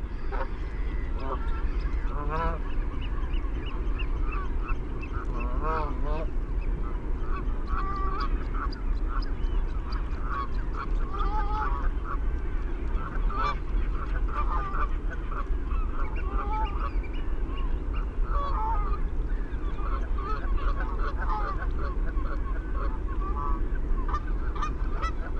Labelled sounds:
Canada Goose (Branta canadensis)
- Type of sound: call